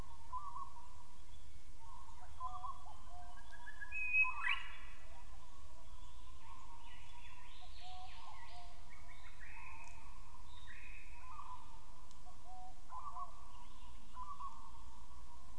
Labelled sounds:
Grey Shrikethrush (Colluricincla harmonica)
- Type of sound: song
- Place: Kakadu, West Arnhem Shire, Northern Territory, Australia
- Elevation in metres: 30
- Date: 2018-05-05 6:50